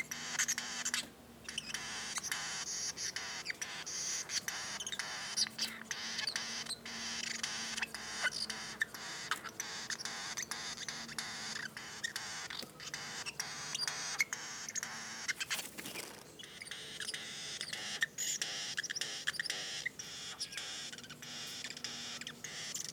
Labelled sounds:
Regent Bowerbird (Sericulus chrysocephalus)